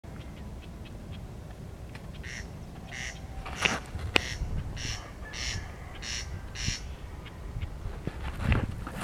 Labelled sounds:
Corn Crake (Crex crex)
- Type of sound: song
- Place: Cheboksarskiy Rayon, Chuvashia, Russian Federation
- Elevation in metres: 130
- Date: 2020-07-04 07:00